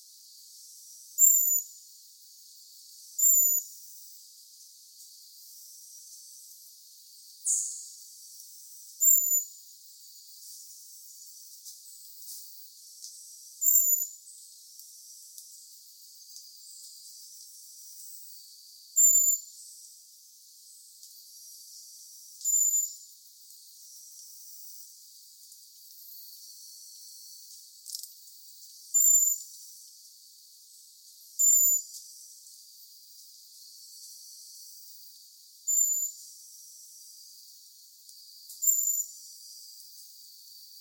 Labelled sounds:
Sulawesi Dwarf Kingfisher (Ceyx fallax)
- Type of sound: call
- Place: Sulawesi: Tangkoko hills, Indonesia
- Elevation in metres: 90
- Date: 2017-07-30 14:00